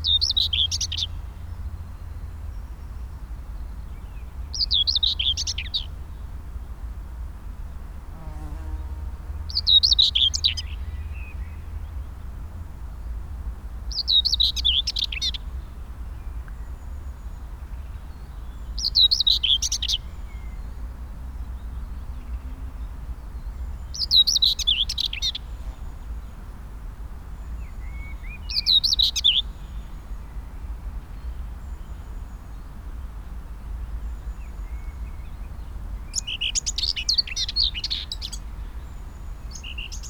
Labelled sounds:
Common Whitethroat (Curruca communis)
- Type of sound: song